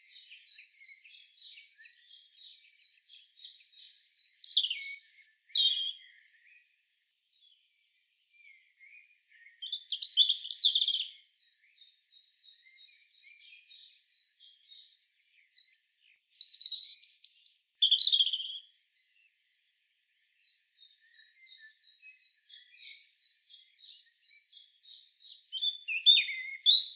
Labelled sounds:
European Robin (Erithacus rubecula)
- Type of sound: song